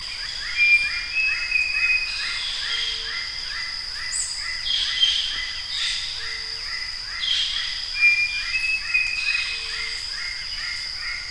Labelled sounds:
Pavonine Cuckoo (Dromococcyx pavoninus)
- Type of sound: song
- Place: Rancho Grande area, Aragua, Venezuela
- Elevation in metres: 1200
- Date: 1993-03-19
- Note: ID certainty 100%. (Archiv. tape 3 side B track 15 seq. A)